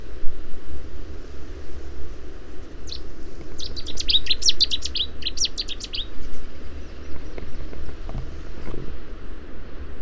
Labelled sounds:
Cetti's Warbler (Cettia cetti)
- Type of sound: song
- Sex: male
- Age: adult
- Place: Bog and Warren, Wexford, County Wexford, Ireland
- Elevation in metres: 0
- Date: 2022-05-08 18:00
- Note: Resuming